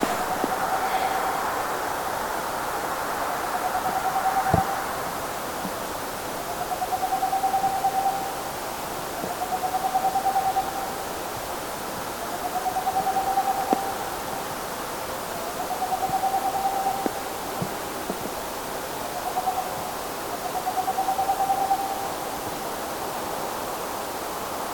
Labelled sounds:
Boreal Owl (Aegolius funereus)
- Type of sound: song
- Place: Hidden Valley Bed & Breakfast, Whitehorse, Yukon, Yukon Territory, Canada
- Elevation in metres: 650
- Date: 2018-03-16 21:58